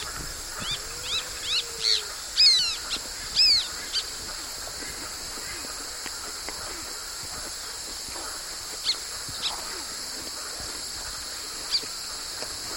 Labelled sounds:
Moustached Treeswift (Hemiprocne mystacea)
- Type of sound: flight call
- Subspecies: confirmata
- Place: Weda, Central Halmahera, North Maluku, Indonesia
- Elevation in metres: 200
- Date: 2013-09-15 16:30
- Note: Several birds in flight over a clearing